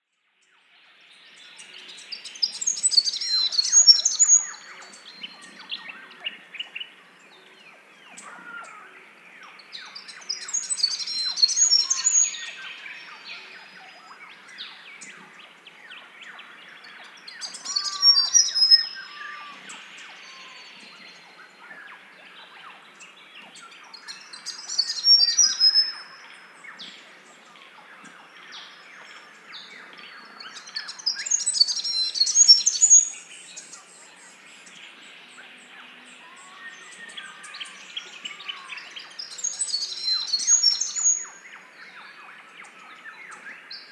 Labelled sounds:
Grey Fantail (Rhipidura albiscapa)
- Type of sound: song
- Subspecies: alisteri
- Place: Dunn's Swamp, Wollemi National Park, New South Wales, Australia
- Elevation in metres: 650
- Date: 2016-10-24 06:30